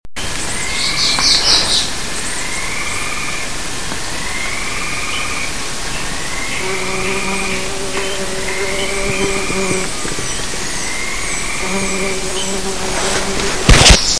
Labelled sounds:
Pale-bellied Tapaculo (Scytalopus griseicollis)
- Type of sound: Song
- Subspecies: gilesi
- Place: Lepipuerto, Serrania de los Yariguies, Colombia
- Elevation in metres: 2900
- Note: Ref: Donegan, T.M. & Avendaño-C., J.E. 2008. Notes on Tapaculos (Passeriformes: Rhinocryptidae) of the Eastern Andes of Colombia and Venezuelan Andes, with a new subspecies of Scytalopus griseicollis from Colombia. Ornitología Colombiana 6: 24-65